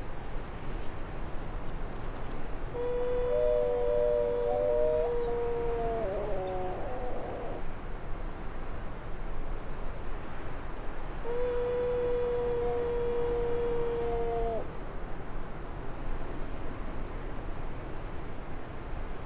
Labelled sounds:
Magenta Petrel (Pterodroma magentae)
- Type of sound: call